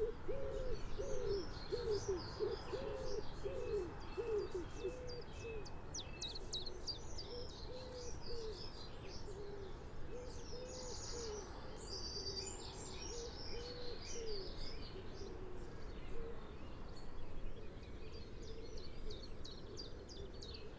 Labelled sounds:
Common Chiffchaff (Phylloscopus collybita)